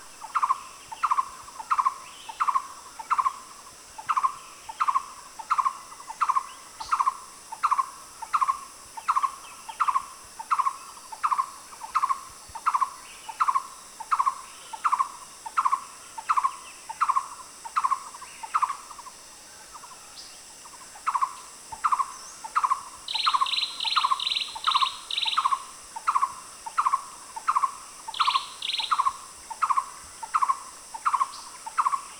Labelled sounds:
Blue-throated Barbet (Psilopogon asiaticus)
- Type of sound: song
- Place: Kaeng Krachan National Park, Panoenthung Campsite, Km 30, Phetchaburi, Thailand
- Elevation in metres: 950
- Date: 2014-03-13 11:00